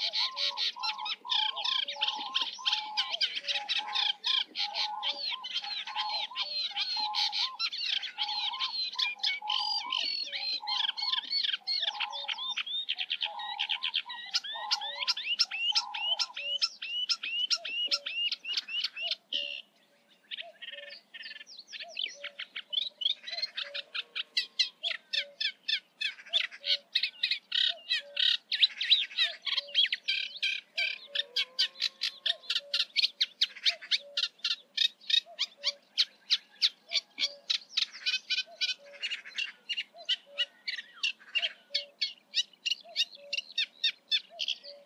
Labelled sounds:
Eurasian Reed Warbler (Acrocephalus scirpaceus)
- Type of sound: song